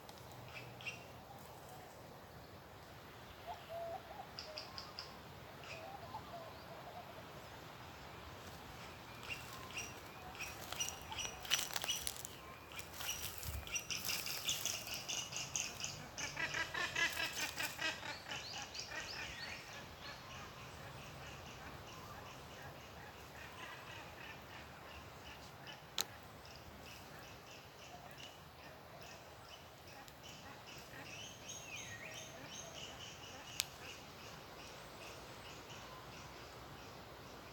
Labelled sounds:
Raja Shelduck (Radjah radjah)
- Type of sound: call
- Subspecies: rufitergum
- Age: adult
- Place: Moth Block (Casuarina Coastal Reserve Land Care Group) (near Tiwi), Darwin Municipality, Northern Territory, Australia
- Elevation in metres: 10
- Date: 2021-10-08 08:09
- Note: agitation call at proximity of recordist, then calls of pair as they take flight